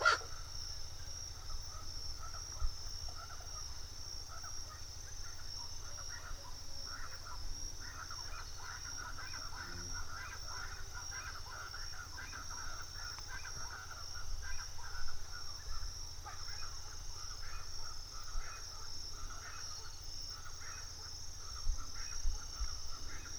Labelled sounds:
Buff-browed Chachalaca (Ortalis superciliaris)
- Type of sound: song